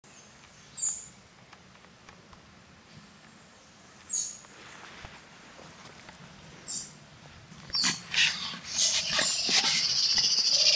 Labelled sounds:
Ceara Gnateater (Conopophaga cearae)
- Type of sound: song
- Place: RPPN Pedra D'Anta, Lagoa dos Gatos-PE, Pernambuco, Brazil
- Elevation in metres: 600
- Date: 2018-08-04 10:04